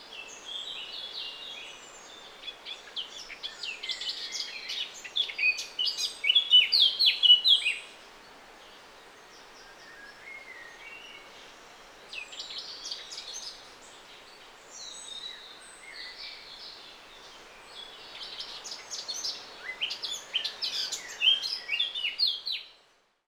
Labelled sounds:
Eurasian Blackcap (Sylvia atricapilla)
- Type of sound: song